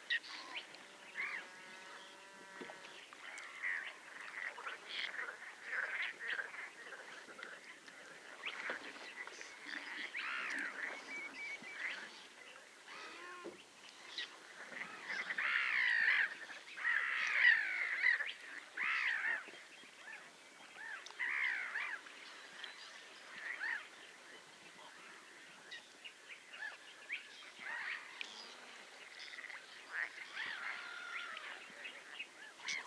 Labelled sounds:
Baillon's Crake (Zapornia pusilla)
- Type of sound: song